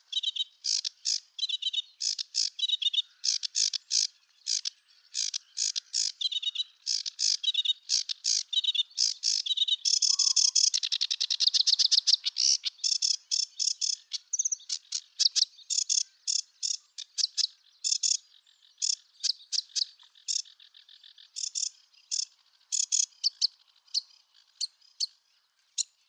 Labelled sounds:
Sedge Warbler (Acrocephalus schoenobaenus)
- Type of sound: song